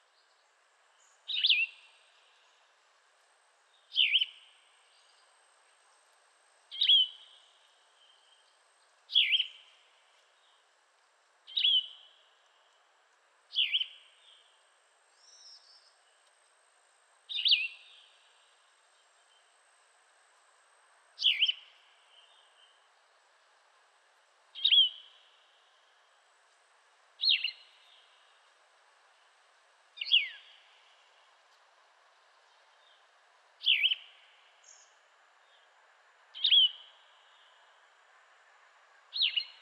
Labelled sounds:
Plumbeous Vireo (Vireo plumbeus)
- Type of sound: song